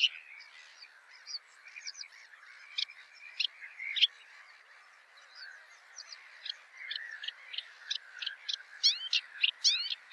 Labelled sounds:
Eurasian Reed Warbler (Acrocephalus scirpaceus)
- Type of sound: song